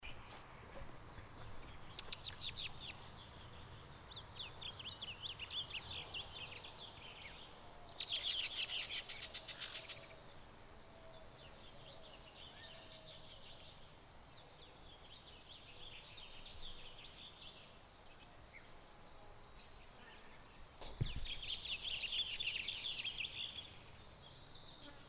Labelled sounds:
Abert's Towhee (Melozone aberti)
- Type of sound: call, duet
- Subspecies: aberti
- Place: San Pedro River National Conservation Area (San Pedro House), Cochise County, Arizona, United States
- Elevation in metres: 1200
- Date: 2011-08-20 09:36
- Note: 1st cut of these individuals; [previously used subspecies 'vorhiesi' used by Phillips et al. not used by IOC now]